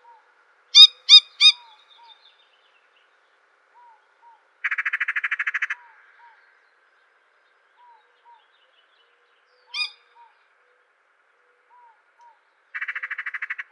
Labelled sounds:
Yellow-breasted Chat (Icteria virens)
- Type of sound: song